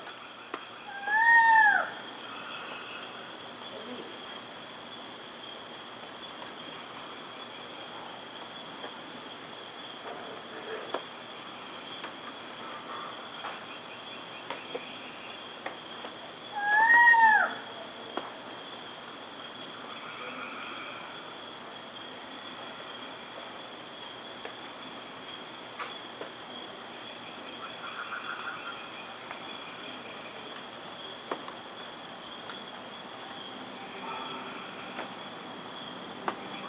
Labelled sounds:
Mottled Owl (Strix virgata)
- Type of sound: call
- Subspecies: virgata
- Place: Septimo Paraiso, Mindo, Pichincha, Ecuador
- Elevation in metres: 1400
- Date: 2011-02-09 05:15